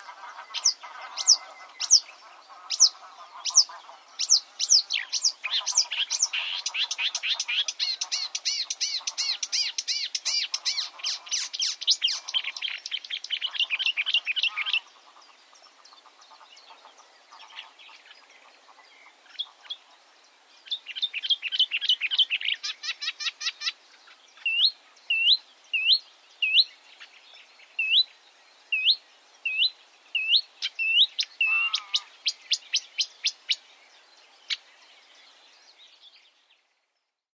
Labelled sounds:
Marsh Warbler (Acrocephalus palustris)
- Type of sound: song